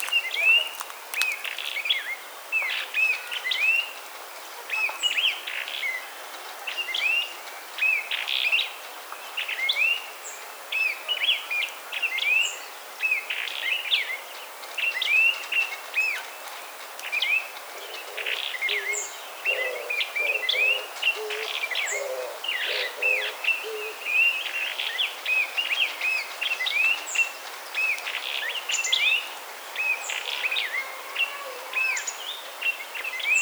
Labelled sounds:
Brown Bullfinch (Pyrrhula nipalensis)
- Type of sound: song
- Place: Nainital (near Naina Range), Kumaon Division, Uttarakhand, India
- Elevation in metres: 2000
- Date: 2023-02-16 11:15